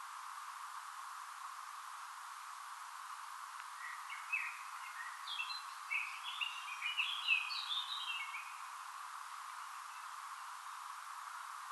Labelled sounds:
Eurasian Blackcap (Sylvia atricapilla)
- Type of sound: song